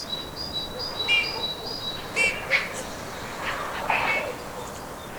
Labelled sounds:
Eurasian Bullfinch (Pyrrhula pyrrhula)
- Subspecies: pyrrhula